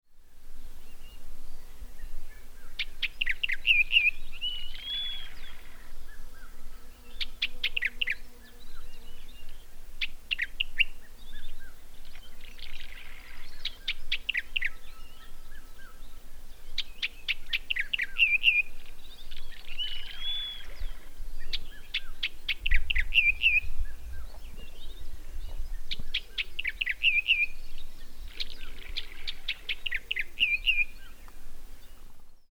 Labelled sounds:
African Yellow Warbler (Iduna natalensis)
- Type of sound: song
- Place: Sphinx, above Monk's Cowl, Drakensberg, KwaZulu-Natal, South Africa
- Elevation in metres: 1700
- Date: 2015-11-23 09:00
- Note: A few seconds after XC292909. Bird singing for a long period in close proximity to roosting group of Greater Striped Swallows (lower, rattling trill sounds). In dense scrub (bushes, ferns, tall grass, small trees) along a small drainage line on a mountain slope